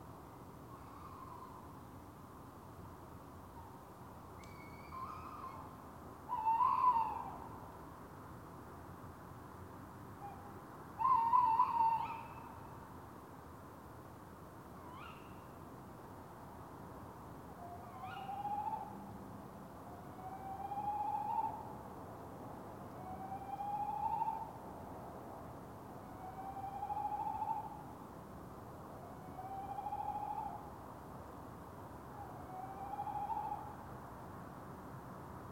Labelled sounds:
Tawny Owl (Strix aluco)
- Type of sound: song